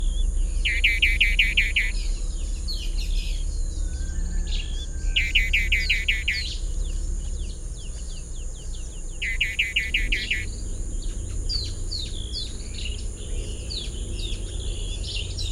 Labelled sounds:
Mangrove Vireo (Vireo pallens)
- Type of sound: call
- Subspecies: salvini
- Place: Chiquilá, Lázaro Cárdenas Municipality, Quintana Roo, Mexico
- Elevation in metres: 0
- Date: 2018-08-04 07:30